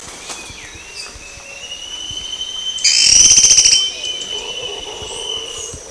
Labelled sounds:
Pale-eyed Pygmy Tyrant (Atalotriccus pilaris)
- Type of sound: song
- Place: Caño Colorado, Monagas, Venezuela
- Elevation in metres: 0
- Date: 1994-05-22
- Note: ID certainty 100%. (Archiv. tape 10 side A track 22 seq. A)